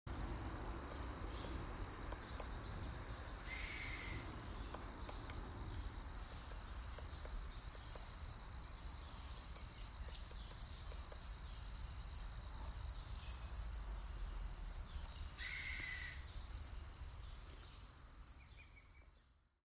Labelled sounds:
Yellow-throated Woodpecker (Piculus flavigula)
- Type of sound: drumming, song
- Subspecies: erythropis
- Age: adult
- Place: Blumenau, Blumenau, Santa Catarina, Brazil
- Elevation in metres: 220
- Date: 2020-08-02 12:00